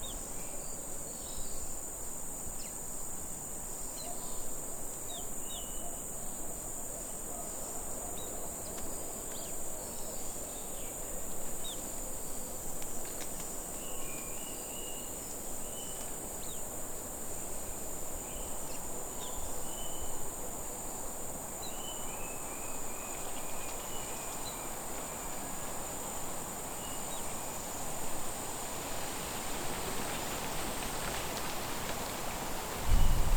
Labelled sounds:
Citrine White-eye (Zosterops semperi)
- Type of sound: call